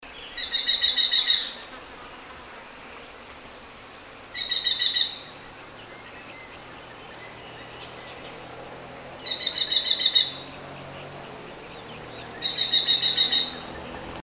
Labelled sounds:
Black-collared Apalis (Oreolais pulcher)
- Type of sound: song
- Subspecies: pulcher
- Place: Kilum Ijim Protected Area, Lake Oku, Cameroon
- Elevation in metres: 2300
- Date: 2012-04-04
- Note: The repertoire contains several pitches and speeds